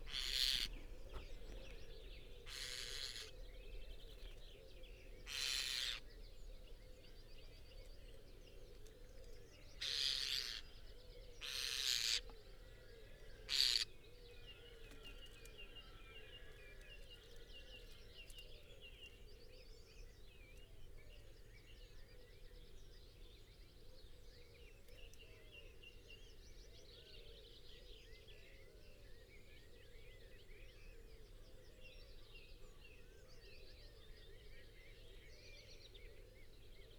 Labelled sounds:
Common Starling (Sturnus vulgaris)
- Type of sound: call
- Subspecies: vulgaris
- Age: adult
- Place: Ryedale District (near Helperthorpe), North Yorkshire, England, United Kingdom
- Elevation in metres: 80
- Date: 2020-05-09 05:53